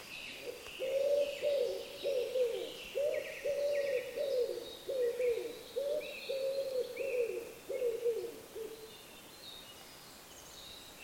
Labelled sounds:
Common Wood Pigeon (Columba palumbus)
- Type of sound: song
- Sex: male
- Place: Stolowe Mts. National Park, Kłodzko County, Lower Silesian Voivodeship, Poland
- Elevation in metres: 750
- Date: 2016-05-18 07:30
- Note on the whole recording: duet 2 males